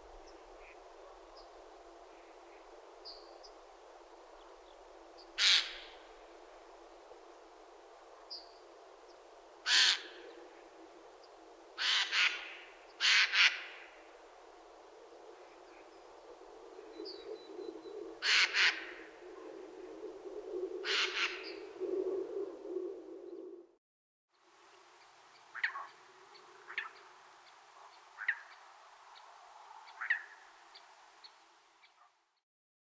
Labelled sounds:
Eurasian Jay (Garrulus glandarius)